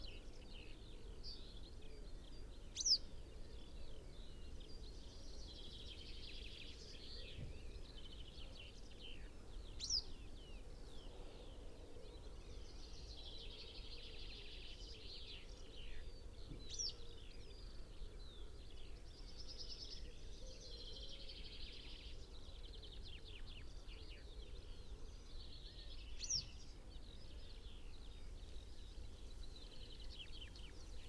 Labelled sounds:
Western Yellow Wagtail (Motacilla flava)
- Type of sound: call, flight call
- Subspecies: flavissima
- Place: Ryedale District, (near Helperthorpe), North Yorkshire, England, United Kingdom
- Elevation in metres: 80
- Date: 2020-06-22 08:32